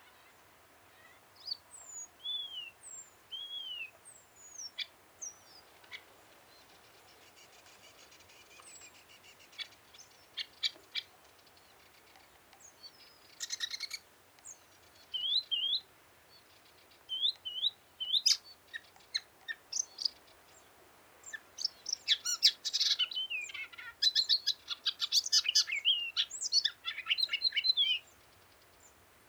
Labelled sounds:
Icterine Warbler (Hippolais icterina)
- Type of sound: song